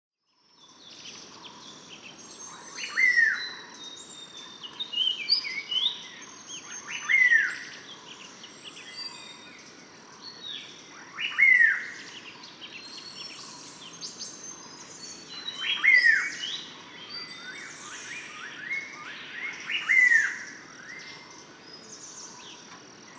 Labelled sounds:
Malayan Laughingthrush (Trochalopteron peninsulae)
- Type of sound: song
- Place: Fraser's Hill, Pahang, Malaysia
- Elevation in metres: 1200
- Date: 2019-09-15 08:00